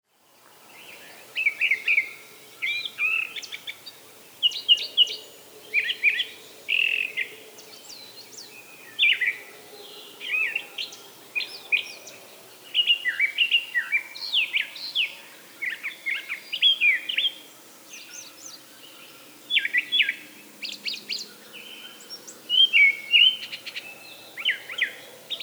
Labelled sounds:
Brown Thrasher (Toxostoma rufum)
- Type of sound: song
- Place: Godmanchester, Le Haut-Saint-Laurent, Québec, Canada
- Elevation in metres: 100
- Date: 2019-06-09 07:39